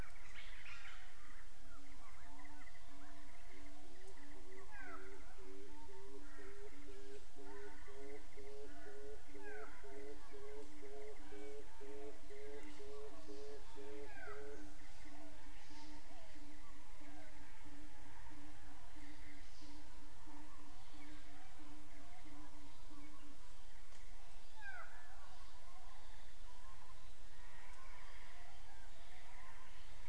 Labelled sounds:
Red-backed Buttonquail (Turnix maculosus)
- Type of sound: call
- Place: WA10, Kakadu, West Arnhem Shire, Northern Territory, Australia
- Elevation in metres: 30
- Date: 2018-04-24 6:50